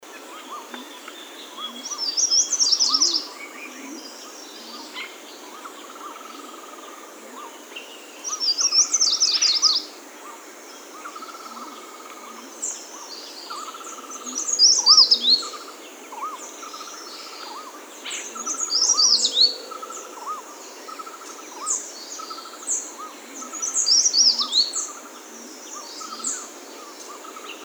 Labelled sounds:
Kloss's Leaf Warbler (Phylloscopus ogilviegranti)
- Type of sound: song
- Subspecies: klossi
- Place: east of Ho Tuyen Lam Lake, Dalat Plateau, Lam Ha District, Lâm Đồng, Vietnam
- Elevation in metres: 1500
- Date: 2014-03-04 07:26